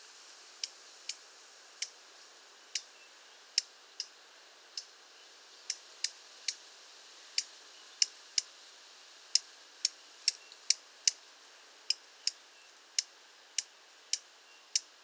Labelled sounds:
Brown-flanked Bush Warbler (Horornis fortipes)
- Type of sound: call